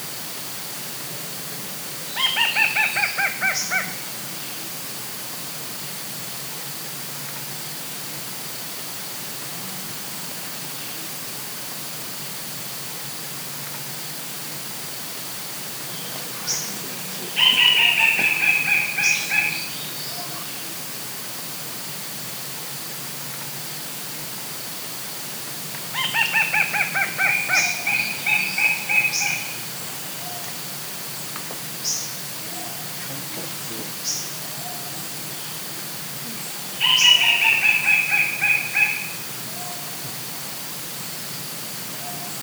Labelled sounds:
Spot-tailed Sparrowhawk (Accipiter trinotatus)
- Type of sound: song